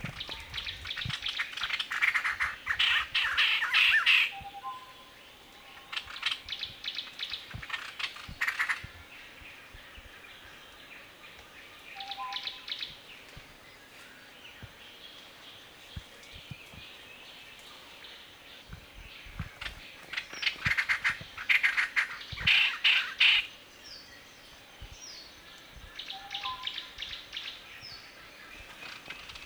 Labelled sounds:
Placid Greenbul (Phyllastrephus placidus)